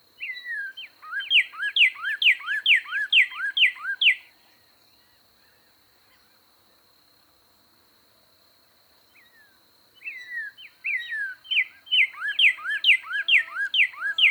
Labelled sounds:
Northern Cardinal (Cardinalis cardinalis)